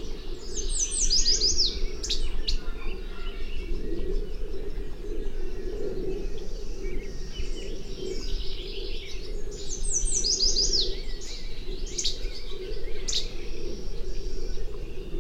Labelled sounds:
Least Flycatcher (Empidonax minimus)
- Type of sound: call